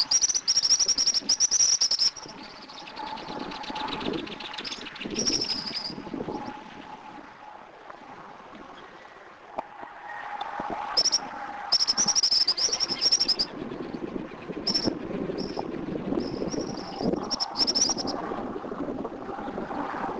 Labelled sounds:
Tropical Kingbird (Tyrannus melancholicus)
- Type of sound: song